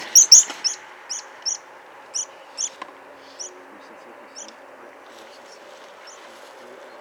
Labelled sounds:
Water Pipit (Anthus spinoletta)
- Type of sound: call, flight call
- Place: Gif-sur-Yvette, Essonne, Île-de-France, France
- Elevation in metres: 70
- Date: 2017-11-18 08:00